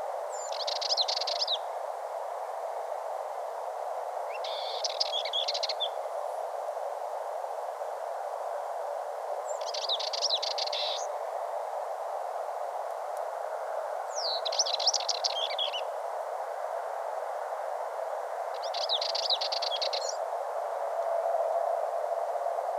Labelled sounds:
Dartford Warbler (Curruca undata)
- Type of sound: song